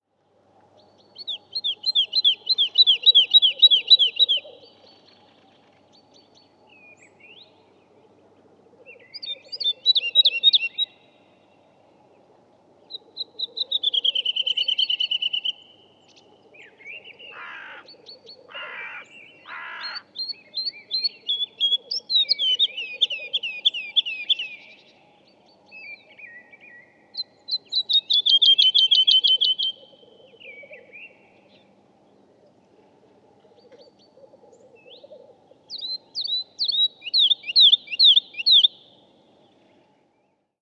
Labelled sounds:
Woodlark (Lullula arborea)
- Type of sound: song
- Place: Stöcke, Umeå, Västerbottens län, Sweden
- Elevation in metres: 40
- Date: 2021-04-17 06:00